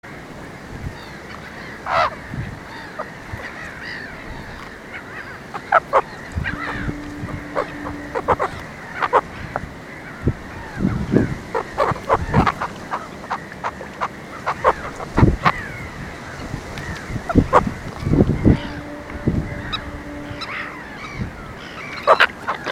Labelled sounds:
Black-headed Gull (Chroicocephalus ridibundus)
- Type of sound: call
- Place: Novocheboksarsk, gorod Novocheboksarsk, Chuvashia, Russian Federation
- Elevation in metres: 80
- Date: 2015-06-05 10:00